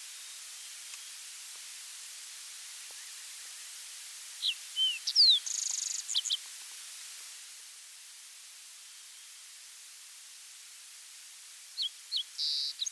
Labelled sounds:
Green-tailed Towhee (Pipilo chlorurus)
- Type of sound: song